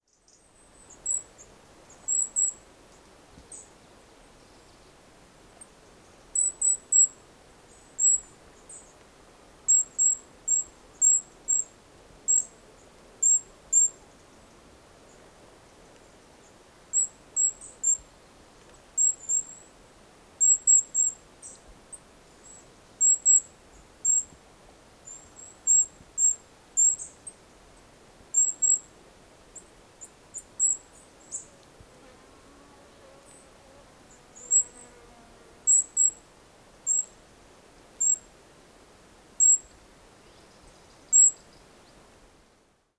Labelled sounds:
Goldcrest (Regulus regulus)
- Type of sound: call
- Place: Forêt de Rafraf, Rafraf, Ras Jebel, Gouvernorat de Bizerte, Tunisia
- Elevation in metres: 40
- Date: 2015-11-12 10:20